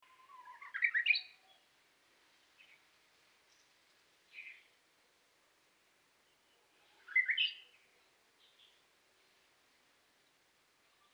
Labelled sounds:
Manchurian Bush Warbler (Horornis canturians)
- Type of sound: song
- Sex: male
- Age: adult
- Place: Yingzhou Park (North Gate) (near Shanghai), Shang Hai Shi, China
- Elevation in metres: 0
- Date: 2018-04-03 07:00